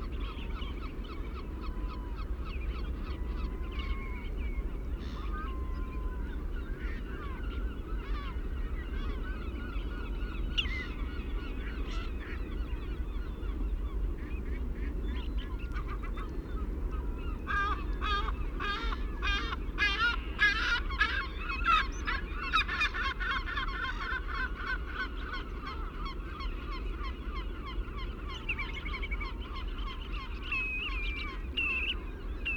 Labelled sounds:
Black-headed Gull (Chroicocephalus ridibundus)